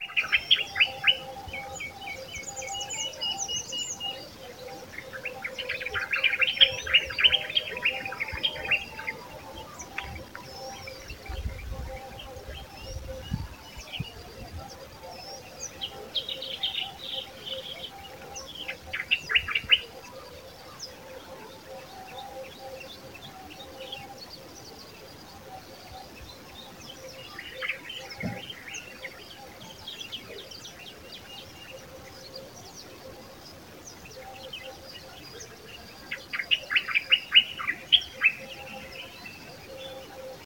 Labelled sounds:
White-browed Bulbul (Pycnonotus luteolus)
- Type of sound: call, song
- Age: adult
- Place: Thailavaram, Kanchipuram, Tamil Nadu, India
- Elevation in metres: 50
- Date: 2019-12-22 07:30